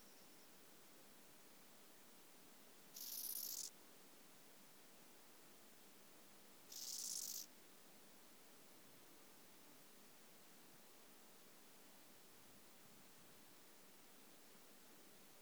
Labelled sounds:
Eisentraut's Bow-winged Grasshopper (Chorthippus eisentrauti)
- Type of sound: calling song